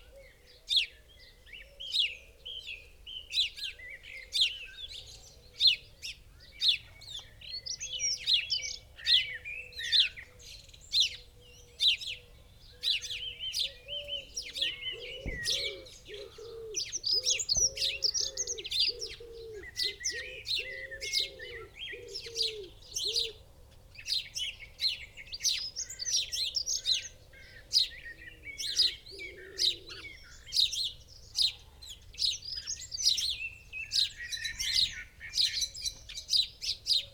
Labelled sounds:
Dunnock (Prunella modularis)
- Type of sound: song